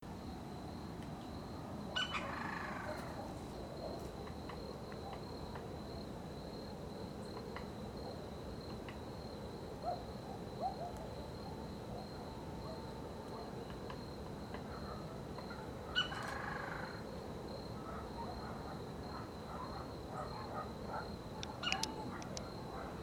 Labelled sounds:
Lineated Woodpecker (Dryocopus lineatus)
- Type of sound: call
- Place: Reserva Manguala Limona (El Romeral), Colombia
- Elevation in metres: 2200
- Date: 2017-10-19 08:00